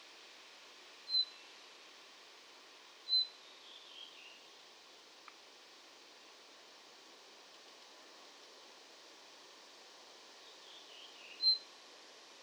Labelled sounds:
Thrush Nightingale (Luscinia luscinia)
- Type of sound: call
- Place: Tähtvere Parish, Tartu maakond, Estonia
- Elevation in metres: 30
- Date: 2020-07-05 22:00